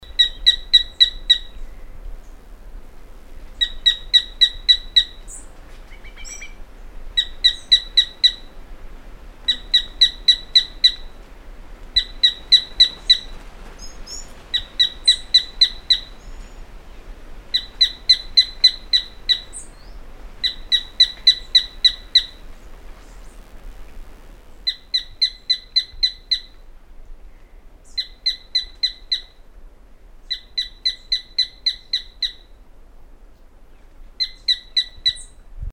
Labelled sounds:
Western Woodhaunter (Automolus virgatus)
- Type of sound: call
- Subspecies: assimilis
- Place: Cerro Vistamares, Chagres NP, Panama
- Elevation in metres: 800
- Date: 2014-07-29 10:00